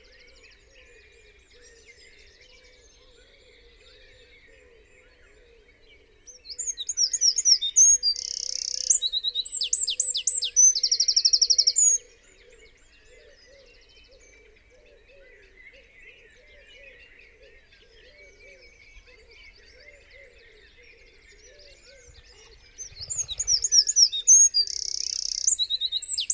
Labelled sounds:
Eurasian Wren (Troglodytes troglodytes)
- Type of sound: song